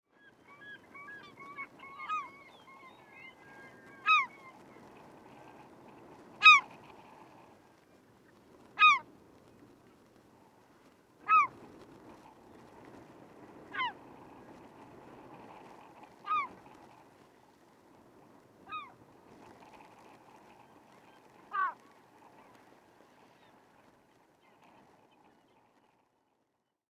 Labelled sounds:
Glaucous Gull (Larus hyperboreus)
- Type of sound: song
- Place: Barrow, North Slope Borough, Alaska, United States
- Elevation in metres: 0
- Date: 2017-06-13 04:33